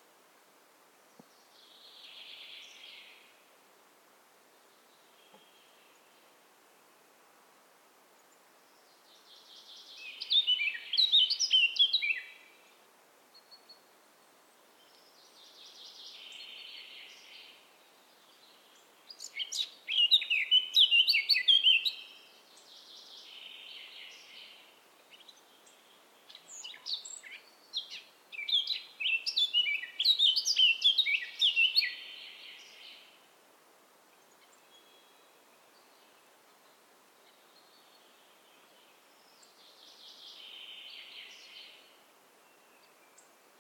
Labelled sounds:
Eurasian Blackcap (Sylvia atricapilla)
- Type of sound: song